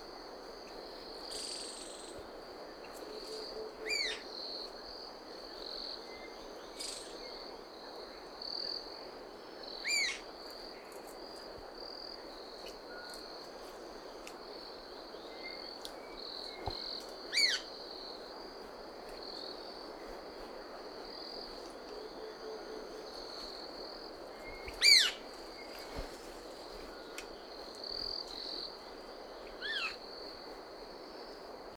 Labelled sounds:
East Amazonian Fire-eye (Pyriglena leuconota)
- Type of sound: call